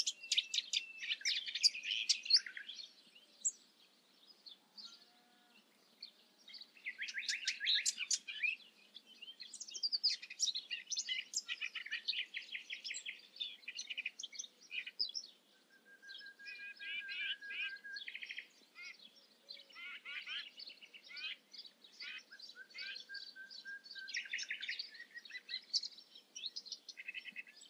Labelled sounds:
Common Whitethroat (Curruca communis)